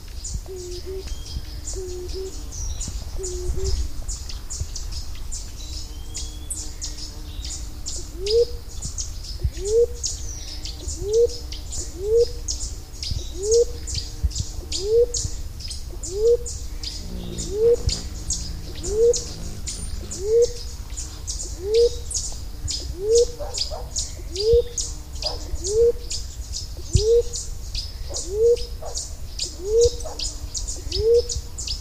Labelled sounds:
Maroon-chested Ground Dove (Paraclaravis mondetoura)
- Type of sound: call, song
- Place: Cartago, Costa Rica
- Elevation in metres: 3000
- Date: 2014-10-26 06:30
- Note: Very little editing done, male calling 1.5 meters above ground from thick bush in thick second growth with some tall trees. No bamboo noted at that site but bamboo was seeding about 4 ks from there. One male called from dawn until 7:30 a.m., one other bird giving same calls heard near there but only vocalized a few times. Adult male